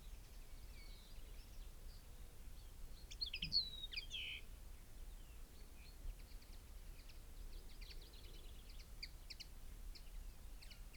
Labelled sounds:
Common Linnet (Linaria cannabina)
- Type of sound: song